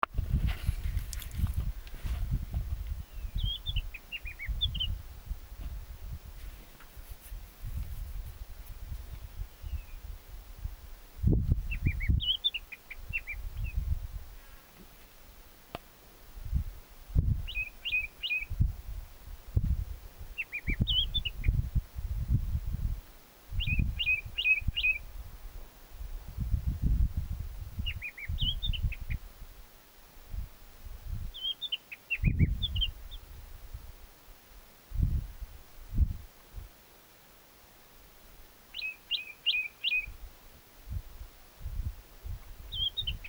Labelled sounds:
Ashy Tit (Melaniparus cinerascens)
- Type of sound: call
- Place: Koegrabie rd, Groblershoop, Northern Cape, South Africa
- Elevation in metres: 950
- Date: 2019-02-20 11:30